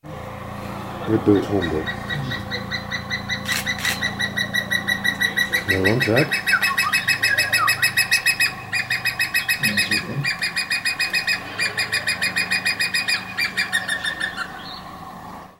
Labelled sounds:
Hemprich's Hornbill (Lophoceros hemprichii)
- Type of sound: call
- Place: Agoro Lodge, Adigrat, Tigray, Ethiopia
- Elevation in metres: 2500
- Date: 2018-01-21 09:00
- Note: Bird perched on the top of a large shrub